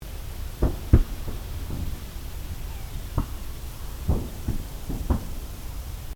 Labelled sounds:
Yellow-bellied Sapsucker (Sphyrapicus varius)
- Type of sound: call
- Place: Wood Buffalo (near Fort McMurray), Division No. 16, Alberta, Canada
- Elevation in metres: 260
- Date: 2014-06-16 22:00
- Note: What sounds like a "redhead" on the 3rd second